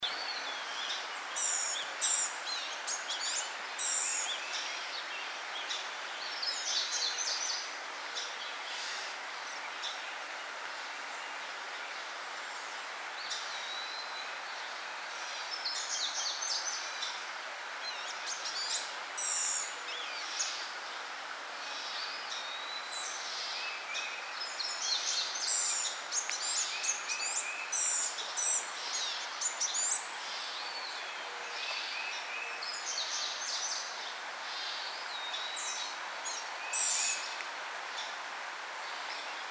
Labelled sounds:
Blue-grey Gnatcatcher (Polioptila caerulea)
- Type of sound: call, song
- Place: W Lancaster, Lancaster Co., Pennsylvania, United States
- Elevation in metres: 90
- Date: 2013-05-20 10:00
- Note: Response to playback from a male perched between 8-12m up in willows and boxelder along a creek with cleared vegetation